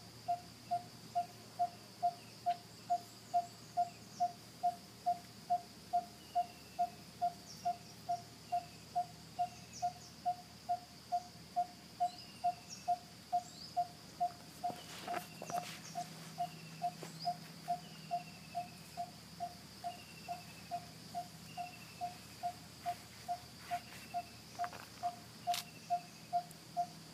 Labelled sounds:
Coppersmith Barbet (Psilopogon haemacephalus)
- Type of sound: song